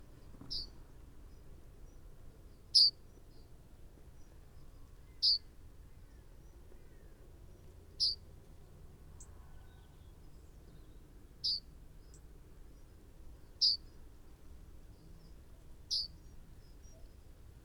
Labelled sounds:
Yellowhammer (Emberiza citrinella)
- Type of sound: call
- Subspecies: citrinella
- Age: adult
- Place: Ryedale District, (near West Lutton), North Yorkshire, England, United Kingdom
- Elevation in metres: 100
- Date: 2020-10-18 07:50
- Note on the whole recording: Yellowhammer call ... dpa 4060s in parabolic to MixPre3 ... not edited ... background noise